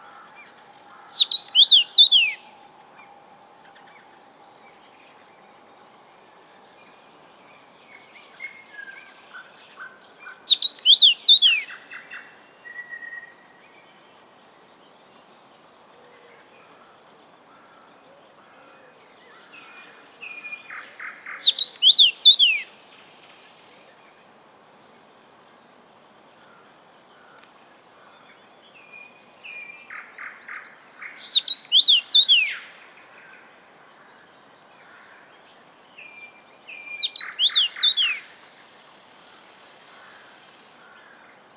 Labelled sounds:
Common Rosefinch (Carpodacus erythrinus)
- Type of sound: song